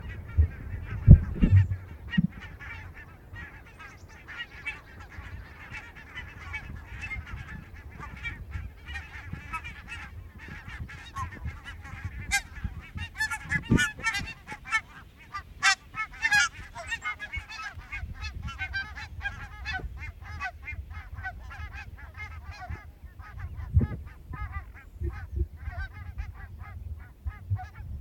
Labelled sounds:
Barnacle Goose (Branta leucopsis)
- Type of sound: flight call
- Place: island Schiermonnikoog, Netherlands
- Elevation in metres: 0
- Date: 2022-10-09 08:00